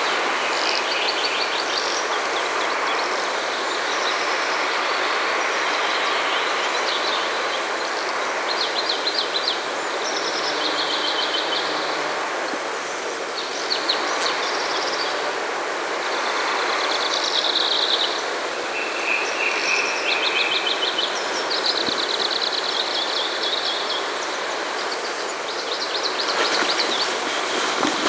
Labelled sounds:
Taiga Flycatcher (Ficedula albicilla)
- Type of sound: call, rattle
- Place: Slyudyansky District, Irkutskaya oblast, Russian Federation
- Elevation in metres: 500
- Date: 2019-06-26 05:00